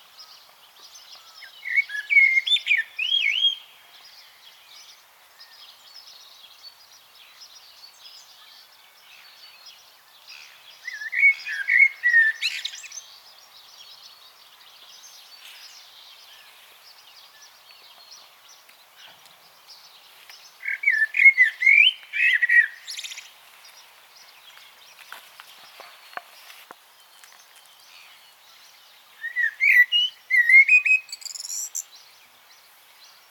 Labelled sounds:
Common Blackbird (Turdus merula)
- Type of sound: song